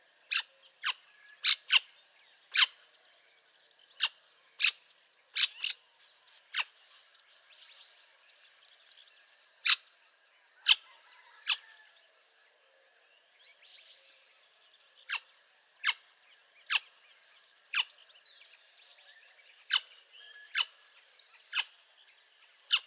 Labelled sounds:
Black-throated Magpie-Jay (Calocitta colliei)
- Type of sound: call